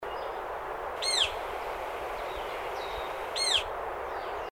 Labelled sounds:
Black-necked Woodpecker (Colaptes atricollis)
- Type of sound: call
- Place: Catapalla. Cañete valley., Peru
- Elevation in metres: 600
- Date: 2012-03-24